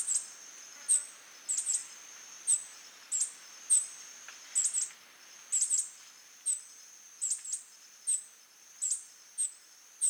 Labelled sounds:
Great-billed Hermit (Phaethornis malaris)
- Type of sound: song